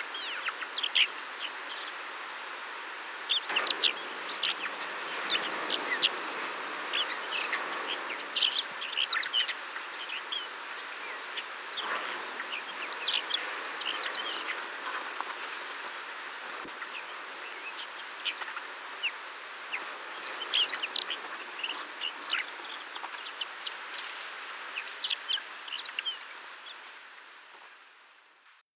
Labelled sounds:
Alpine Accentor (Prunella collaris)